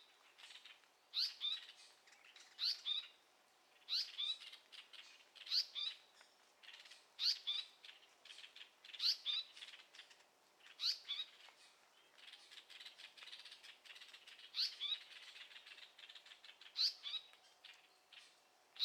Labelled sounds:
Amur Paradise Flycatcher (Terpsiphone incei)
- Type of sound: alarm call